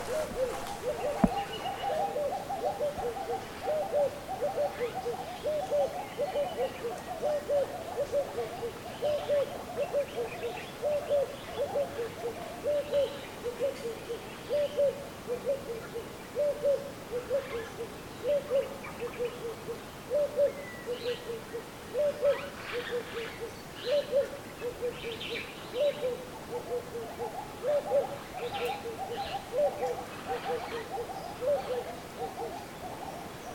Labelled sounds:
Red-eyed Dove (Streptopelia semitorquata)
- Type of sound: song
- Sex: male
- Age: adult
- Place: Kataba1 (near Kabadio), Bignona, Ziguinchor Region, Senegal
- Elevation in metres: 10
- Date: 2023-12-13 12:00
- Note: Advertising call of two species : Streptopelia vinacea & Streptopelia semitorquata. Sound record to train to identify both species. +6dB